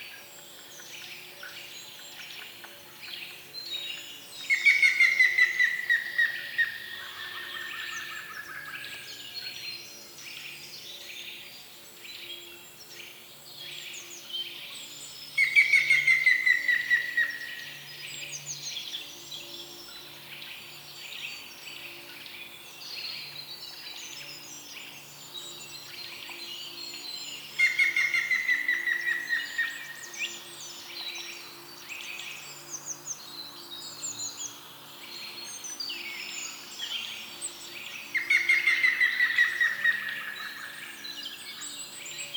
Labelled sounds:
Grey-headed Woodpecker (Picus canus)
- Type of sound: song